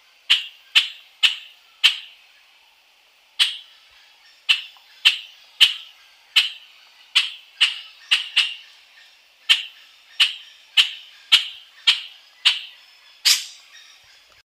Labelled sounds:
Puff-throated Bulbul (Alophoixus pallidus)
- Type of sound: call